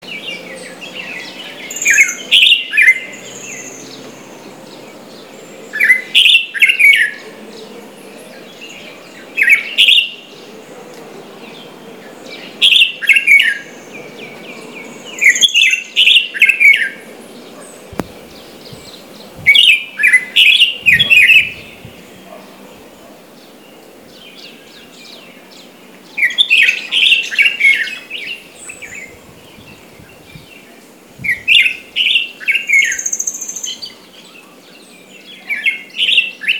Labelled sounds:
Red-whiskered Bulbul (Pycnonotus jocosus)
- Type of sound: call, song
- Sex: male
- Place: Curepipe, Plaines Wilhems, Mauritius
- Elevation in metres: 600
- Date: 2014-12-09 09:00